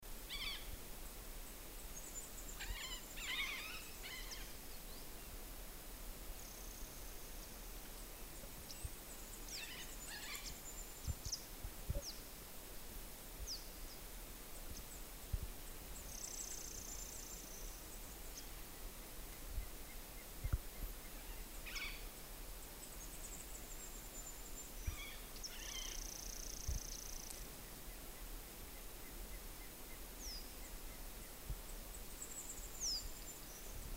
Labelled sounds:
Yellow-eared Parrot (Ognorhynchus icterotis)
- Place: Jardin. Road to Riosucio.Antioquia, Colombia
- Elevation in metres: 3000
- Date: 2010-01-25 10:50